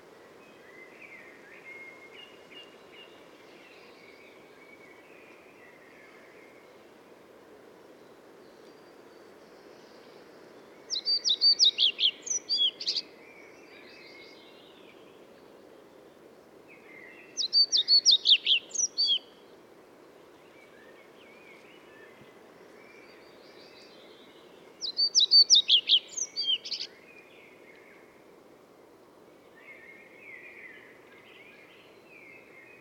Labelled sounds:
European Pied Flycatcher (Ficedula hypoleuca)
- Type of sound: song